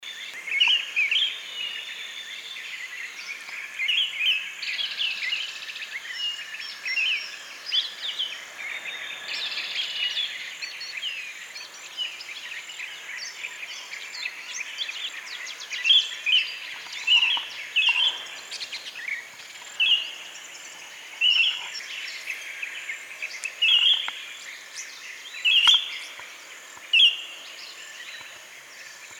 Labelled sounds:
Stuhlmann's Starling (Poeoptera stuhlmanni)
- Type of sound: song
- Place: Rondo Retreat garden and nearby trail system, Kakamega Forest, Kakamega County, Kenya
- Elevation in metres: 1600
- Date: 2018-11-22 07:28